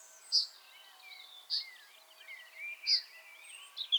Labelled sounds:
Yellowhammer (Emberiza citrinella)
- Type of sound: call
- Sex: male
- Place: Carneville, Manche, Normandie, France
- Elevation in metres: 80
- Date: 2020-04-08 19:00